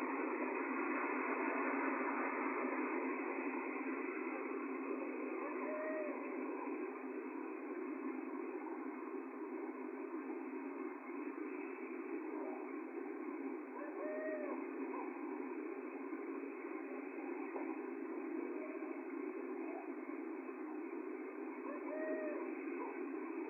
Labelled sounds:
Eurasian Collared Dove (Streptopelia decaocto)
- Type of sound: song